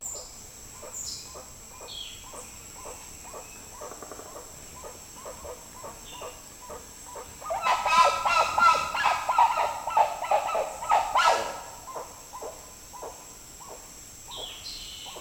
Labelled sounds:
Spix's Guan (Penelope jacquacu)
- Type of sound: call
- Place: PNN Chiribiquete, Solano, Caquetá, Colombia
- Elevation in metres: 350
- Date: 2001-02-01